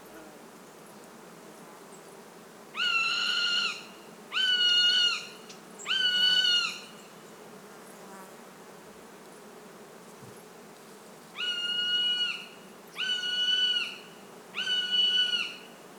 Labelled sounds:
Common Buzzard (Buteo buteo)
- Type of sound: begging call